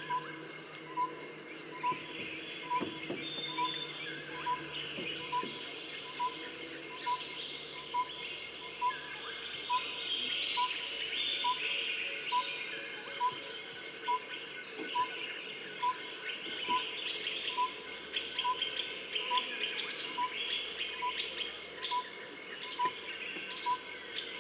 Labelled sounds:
Red-rumped Tinkerbird (Pogoniulus atroflavus)
- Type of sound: song